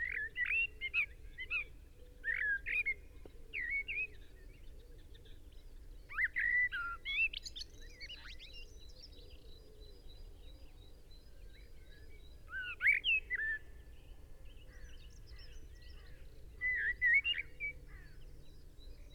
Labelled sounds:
Common Blackbird (Turdus merula)
- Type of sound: song